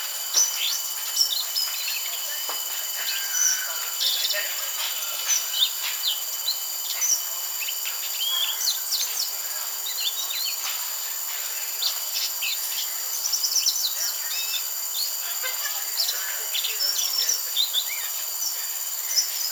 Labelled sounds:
Brown-streaked Flycatcher (Muscicapa williamsoni)
- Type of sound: subsong
- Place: Bukit Timah Nature Reserve, Singapore
- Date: 2021-09-09 09:31